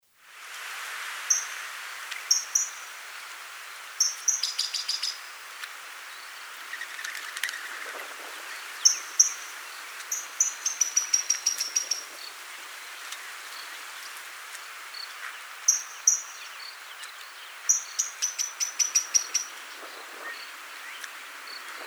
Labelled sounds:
Pyrrhuloxia (Cardinalis sinuatus)
- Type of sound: call
- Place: Edinburg, Hidalgo, Texas, United States
- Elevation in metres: 20
- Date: 2017-04-26 07:30
- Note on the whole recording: Natural alarm calls from a male on power line amid Prosopis-dominated open South Texas brushland